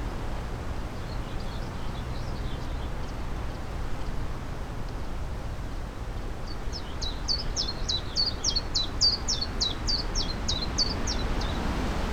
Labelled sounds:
Common Chiffchaff (Phylloscopus collybita)